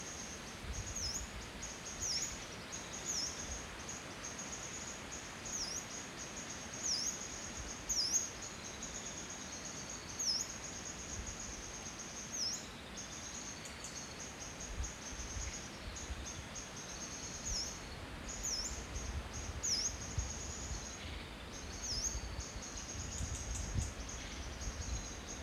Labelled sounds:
Greyish-crowned Leafbird (Chloropsis lazulina)
- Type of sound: call
- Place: Diaoluoshan National Forest Park, Lingshui, Hainan, China
- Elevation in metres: 700
- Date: 2023-02-16 11:00